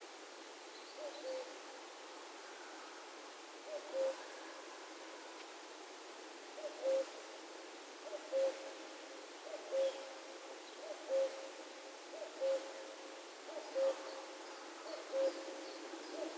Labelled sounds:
Common Cuckoo (Cuculus canorus)
- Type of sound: song
- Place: East of awo-Senioren Haunstetten - near Augsburg, Germany
- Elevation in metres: 500
- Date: 2015-06-11 15:00